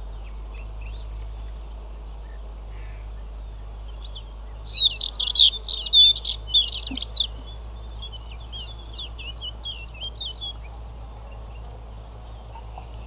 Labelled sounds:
Spectacled Warbler (Curruca conspicillata)
- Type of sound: song